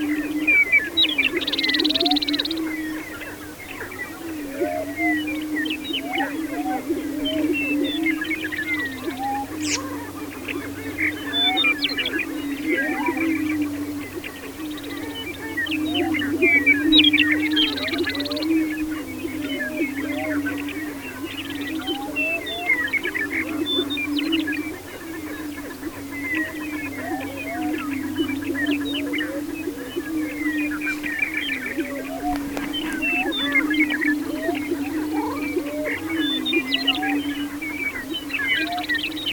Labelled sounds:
Greater Prairie Chicken (Tympanuchus cupido)
- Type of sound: booming